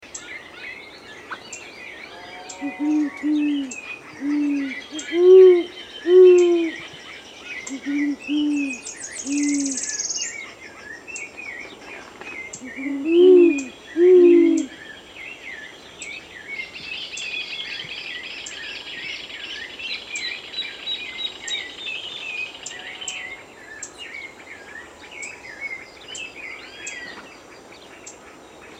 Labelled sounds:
Great Horned Owl (Bubo virginianus)
- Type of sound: song
- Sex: female, male
- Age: adult
- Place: Mostardas, State of Rio Grande do Sul, Brazil
- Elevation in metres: 10
- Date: 2019-11-22 06:30